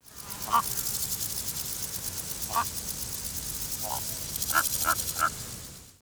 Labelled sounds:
Northern Raven (Corvus corax)
- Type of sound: flight call
- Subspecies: hispanus
- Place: Monton de Trigo, Segovia, Castilla y León, Spain
- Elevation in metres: 2000
- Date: 2017-07-14 15:45